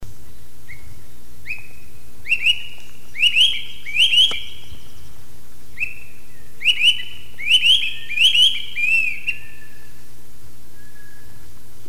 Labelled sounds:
Bright-rumped Attila (Attila spadiceus)
- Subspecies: pacificus